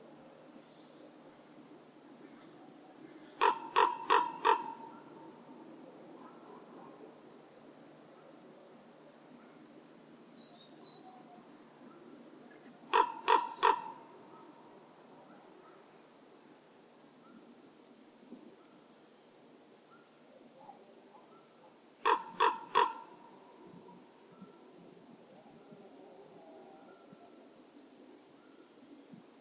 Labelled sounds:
Northern Raven (Corvus corax)